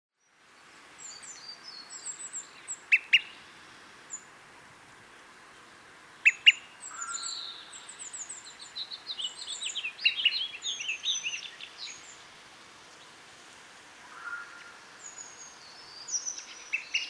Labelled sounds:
Olive-sided Flycatcher (Contopus cooperi)
- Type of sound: call
- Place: Pine Creek Rd off Sunrise Hwy, Cleveland National Forest. San Diego Co, California, United States
- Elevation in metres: 1600
- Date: 2013-05-09 12:53
- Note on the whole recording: not seen, but obviously at least two calling